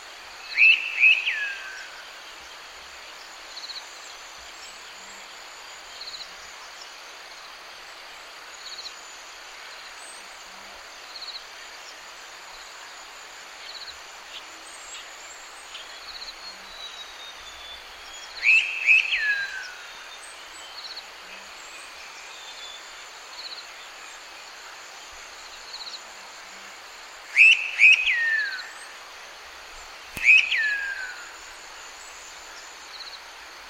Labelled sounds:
Piping Crow (Corvus typicus)